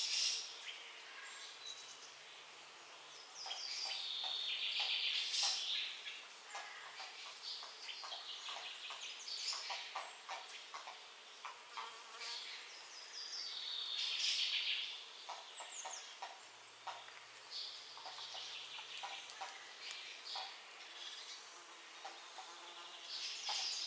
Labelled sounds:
Grey Heron (Ardea cinerea)